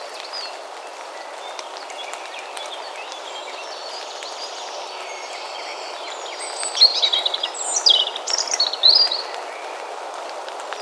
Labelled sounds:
European Robin (Erithacus rubecula)
- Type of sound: song